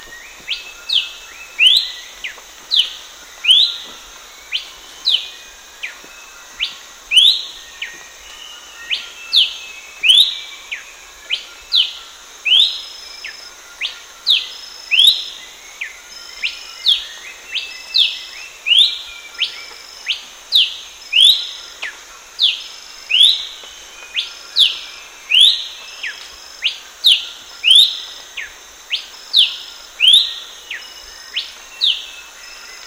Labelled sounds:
Horsfield's Babbler (Malacocincla sepiaria)
- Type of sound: call, song
- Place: Borneo Rainforest Lodge, Danum Valley, Sabah, Borneo, Malaysia
- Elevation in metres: 170
- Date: 2015-11-13 08:00